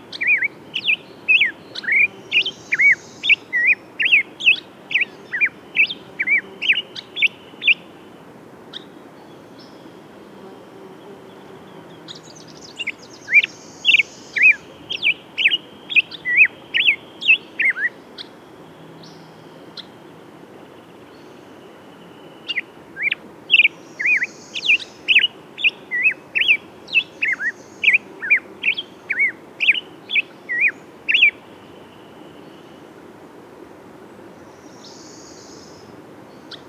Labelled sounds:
Black-headed Grosbeak (Pheucticus melanocephalus)
- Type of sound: song